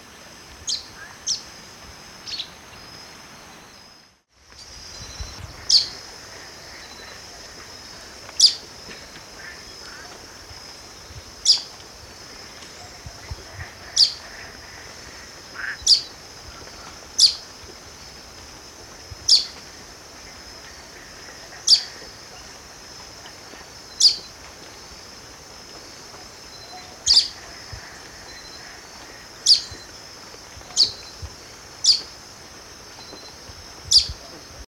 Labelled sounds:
Social Flycatcher (Myiozetetes similis)
- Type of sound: call